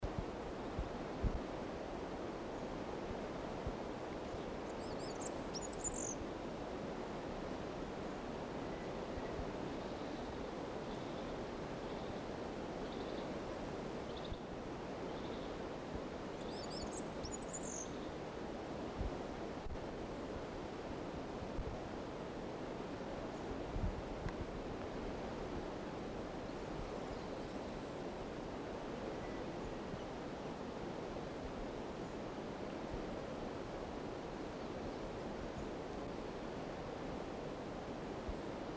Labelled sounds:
Mountain Wren (Troglodytes solstitialis)
- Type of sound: call, song
- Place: 4km SE Maldonado, Carchi, Ecuador
- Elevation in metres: 1900
- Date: 1997-08-02 10:20
- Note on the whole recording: Natural song from group of three bird (pair with juv); 10m up in tree in open of clearing but with moss and bromiliad load. Searching among bases of bromiliad leaves